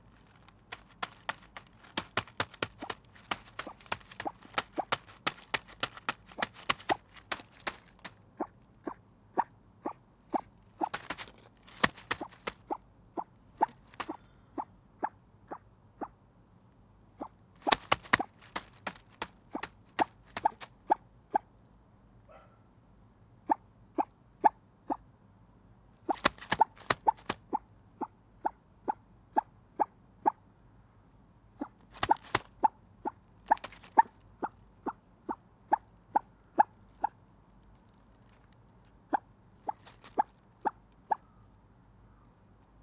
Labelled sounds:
Common Moorhen (Gallinula chloropus)
- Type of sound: call, foot slapping
- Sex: male
- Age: adult
- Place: Great Britain (near Hessay), York, England, United Kingdom
- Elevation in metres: 20
- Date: 2021-03-02 17:30
- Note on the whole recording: foot slapping & murmur call of male on nest site, probably an invitation display to female nearby. Sex determined by detailed observation of pair over one year - clear size difference and deeper call of male. Very close, mic 15cm from bird. Notch hum filter at 75Hz